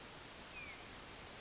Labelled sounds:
Eurasian Bullfinch (Pyrrhula pyrrhula)
- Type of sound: call
- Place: Labergement-Sainte-Marie, Doubs, Bourgogne-Franche-Comté, France
- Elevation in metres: 900
- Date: 2021-03-16 07:00